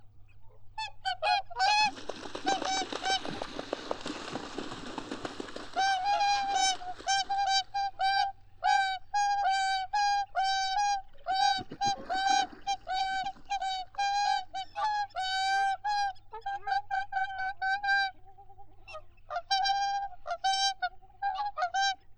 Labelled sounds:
Whooper Swan (Cygnus cygnus)
- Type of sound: call
- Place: Ögiy, O'giinuur, Arkhangai, Mongolia
- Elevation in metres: 1300
- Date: 2023-05-30 12:08